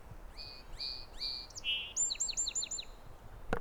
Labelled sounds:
Song Sparrow (Melospiza melodia)
- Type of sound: song
- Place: Sunnyside Acres Urban Forest (near Surrey), Greater Vancouver, British Columbia, Canada
- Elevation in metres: 100
- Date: 2020-05-21 14:00